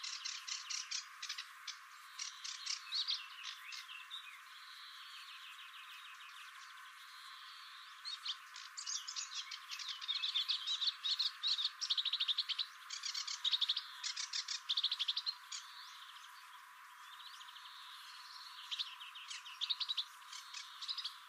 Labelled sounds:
Sedge Warbler (Acrocephalus schoenobaenus)
- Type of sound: song